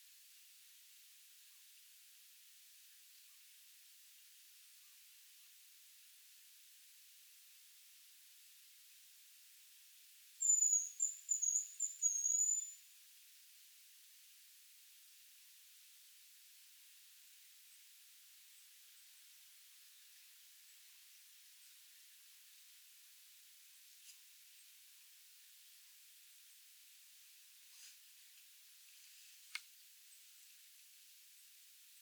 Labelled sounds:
Hazel Grouse (Tetrastes bonasia)
- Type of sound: song